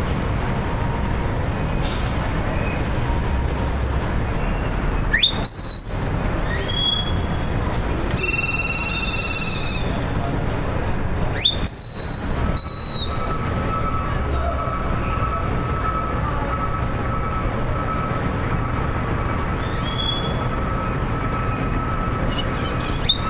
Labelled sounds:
Great-tailed Grackle (Quiscalus mexicanus)
- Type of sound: call